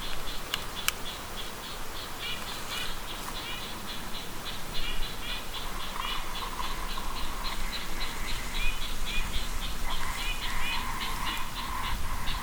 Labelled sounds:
Red-breasted Nuthatch (Sitta canadensis)
- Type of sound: call